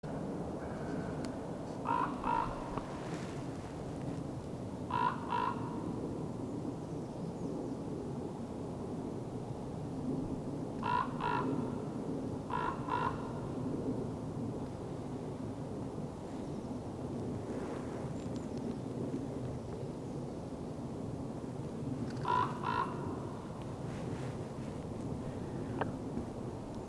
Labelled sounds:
Northern Raven (Corvus corax)
- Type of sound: flight call
- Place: Zvenigovsky District, Mari El Republic, Russian Federation
- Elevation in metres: 70
- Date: 2018-03-24 09:00